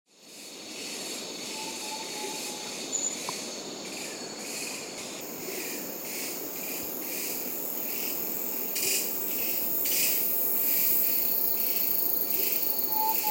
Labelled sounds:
Thrush-like Antpitta (Myrmothera campanisona)
- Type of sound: song
- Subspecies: signata
- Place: ACM Riberas del Zamora, Limón Indanza, Morona Santiago, Ecuador
- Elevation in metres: 650
- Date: 2014-01-21 06:15